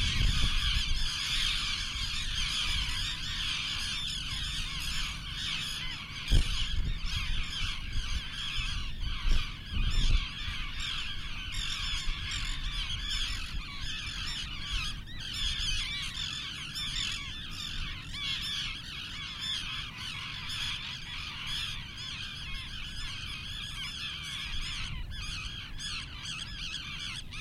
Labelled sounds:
White-cheeked Tern (Sterna repressa)